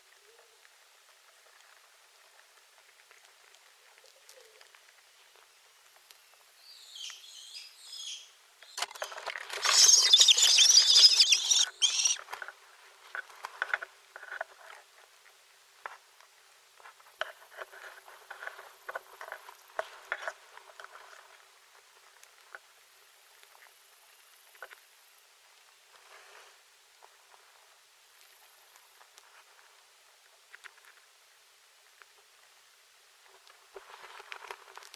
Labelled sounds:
Lesser Kestrel (Falco naumanni)
- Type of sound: begging call
- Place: doñana, huelva, andalucía, Spain
- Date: 2016-06-28